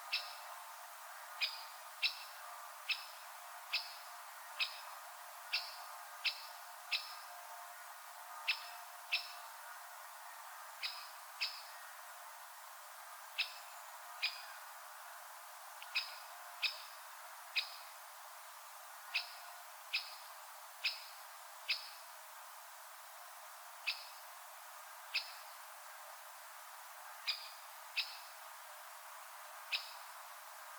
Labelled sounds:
Great Spotted Woodpecker (Dendrocopos major)
- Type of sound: call